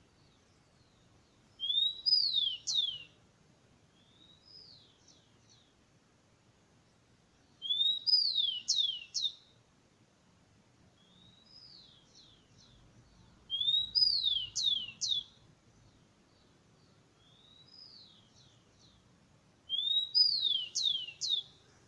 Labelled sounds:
Rufous-collared Sparrow (Zonotrichia capensis)